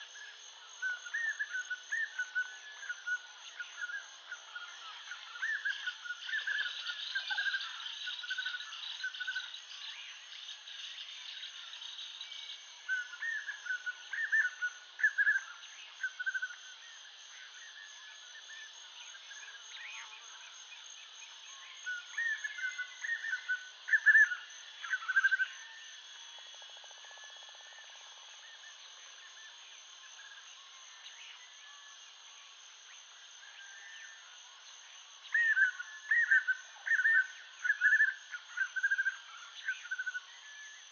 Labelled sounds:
White-eared Puffbird (Nystalus chacuru)
- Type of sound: call
- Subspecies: uncirostris
- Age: adult
- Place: Pampa de San Lorenzo, Riberalta, Beni, Bolivia
- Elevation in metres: 160
- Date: 2023-10-19 06:08